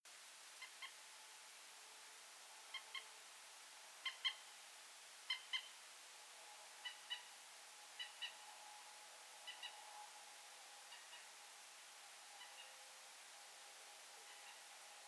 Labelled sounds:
Common Moorhen (Gallinula chloropus)
- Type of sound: call, flight call, nocturnal flight call
- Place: Beaucamps-Ligny, Nord, Hauts-de-France, France
- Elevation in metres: 40
- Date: 2020-04-04 02:30